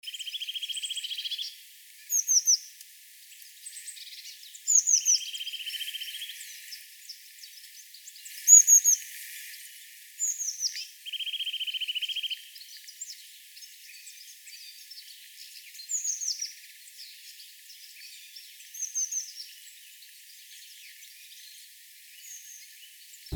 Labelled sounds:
Eurasian Blue Tit (Cyanistes caeruleus)
- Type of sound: call
- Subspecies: orientalis
- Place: Novocheboksarsk, gorod Novocheboksarsk, Chuvash Republic, Russian Federation
- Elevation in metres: 50
- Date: 2014-03-23 11:30